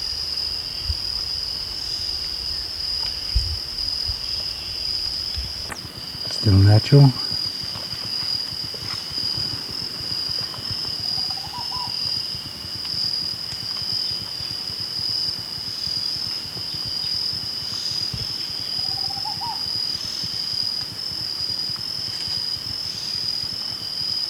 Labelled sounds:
Tropical Screech Owl (Megascops choliba)
- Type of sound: song